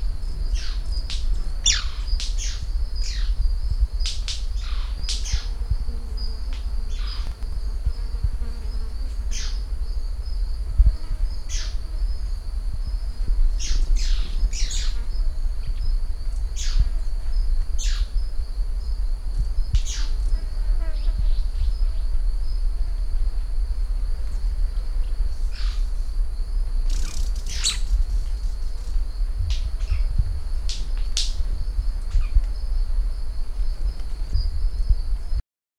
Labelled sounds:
White-bearded Manakin (Manacus manacus)